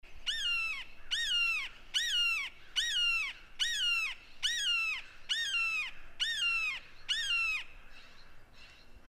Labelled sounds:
Red-shouldered Hawk (Buteo lineatus)
- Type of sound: call
- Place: Los Alamos, Santa Barbara County, California, United States
- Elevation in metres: 260
- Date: 2014-02-07 11:00